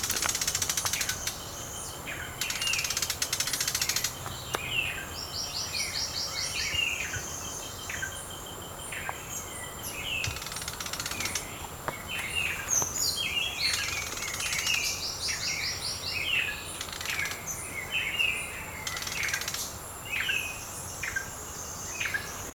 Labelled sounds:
Grey-breasted Wood Wren (Henicorhina leucophrys)
- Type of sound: call